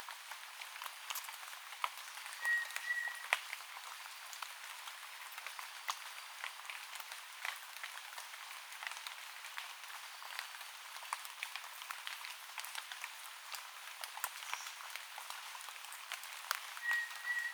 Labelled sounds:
Rufous-breasted Antthrush (Formicarius rufipectus)
- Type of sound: song